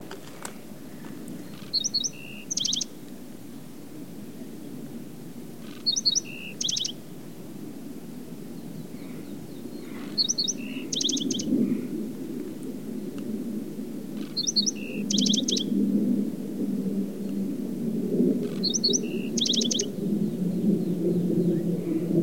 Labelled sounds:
Black-throated Sparrow (Amphispiza bilineata)
- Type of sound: song
- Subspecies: deserticola
- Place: Bill Williams River NWR, Arizona, United States
- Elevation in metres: 150
- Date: 2013-03-22 07:00
- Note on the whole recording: Male giving several song types while patrolling his territory. Unfortunate airplane noise is not filtered out so as not to cut out the soft, low-pitched, airy rattle preceding each song